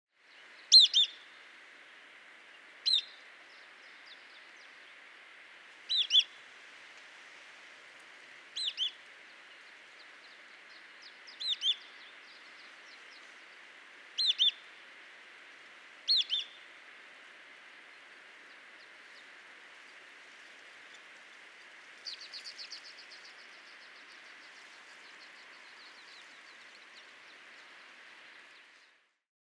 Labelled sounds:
Cape Rockjumper (Chaetops frenatus)
- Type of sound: call
- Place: Rooi Els, Western Cape, South Africa
- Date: 2017-09-26 08:00
- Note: Calls. At the end in flight, not sure if that is its sound at the end